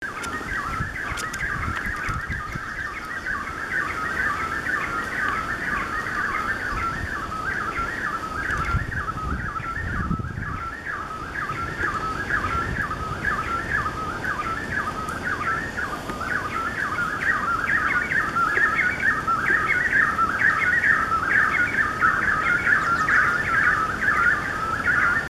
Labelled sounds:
Black-breasted Wood Quail (Odontophorus leucolaemus)
- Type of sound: call
- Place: Monteverde, Puntarenas, Costa Rica
- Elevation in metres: 1100
- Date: 2015-01-13 07:00
- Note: While staying at the UGA campus in MonteverdeI heard this call nearly every morning for about half an hour after the sun came up. it started slow and then got louder and louder as if more and more birds joined in but they all seemed to be coming from the same location. the call was coming from fairly dense forest. it sounded like the bird(s) was close to the ground but location was difficult. I was thinking some sort of wren however I could not match this sound to any wren soundclips